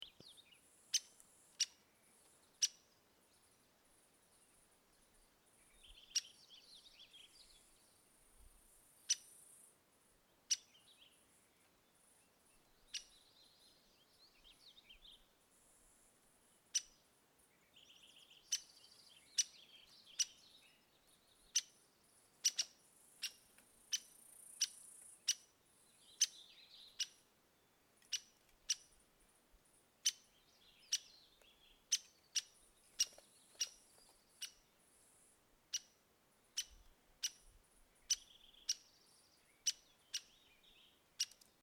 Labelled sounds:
Downy Woodpecker (Dryobates pubescens)
- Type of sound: call
- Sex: male
- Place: Mt. Haggin WMA - German Gulch access, Silver Bow County, Montana, United States
- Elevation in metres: 1700
- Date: 2013-07-10 08:34
- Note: Adult male calling near its cavity. Recording not modified